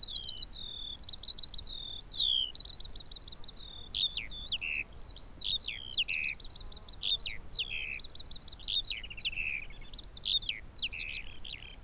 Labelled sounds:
Eurasian Skylark (Alauda arvensis)
- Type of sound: song